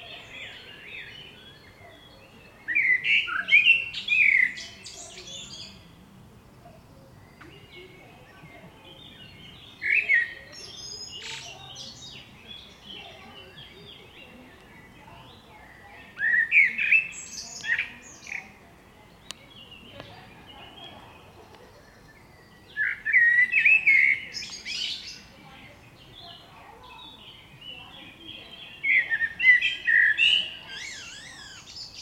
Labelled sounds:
Common Blackbird (Turdus merula)
- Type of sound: song